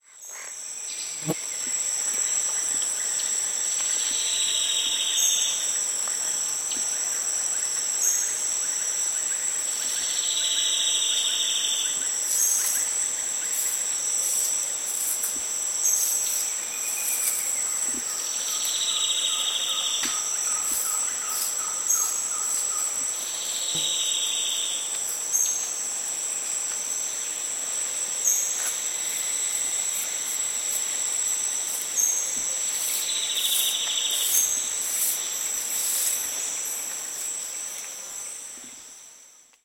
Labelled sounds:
Trilling Gnatwren (Ramphocaenus melanurus)
- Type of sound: song
- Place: Montsinéry, sentier du bagne des Annamites, French Guiana
- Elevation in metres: 20
- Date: 2019-08-09 11:30